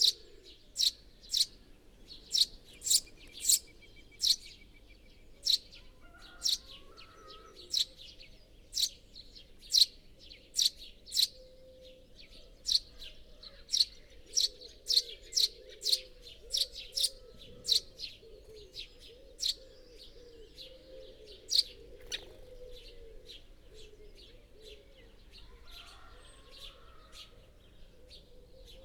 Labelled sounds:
Eurasian Tree Sparrow (Passer montanus)
- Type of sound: call